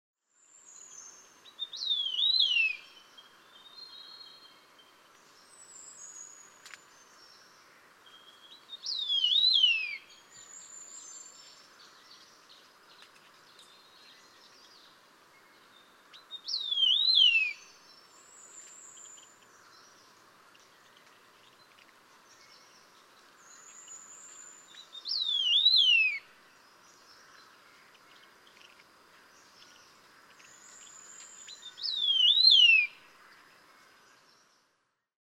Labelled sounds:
Sunda Bush Warbler (Horornis vulcanius)